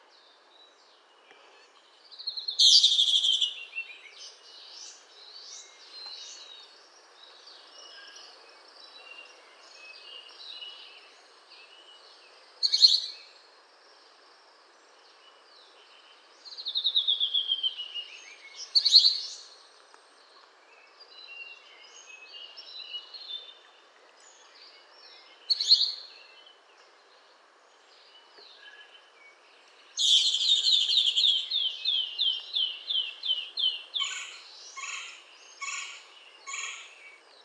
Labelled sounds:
Canyon Wren (Catherpes mexicanus)